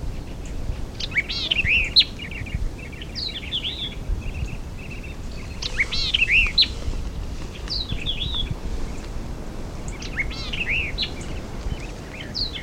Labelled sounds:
White-eyed Vireo (Vireo griseus)
- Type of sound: song